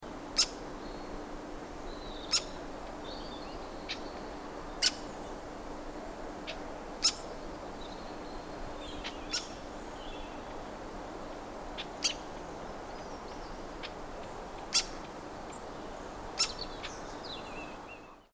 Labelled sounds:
Spotless Starling (Sturnus unicolor)
- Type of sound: imitation, mimicry/imitation
- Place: Brañas de Laíño, Dodro, A Coruña, Galicia, Spain
- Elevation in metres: 0
- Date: 2021-09-15 09:00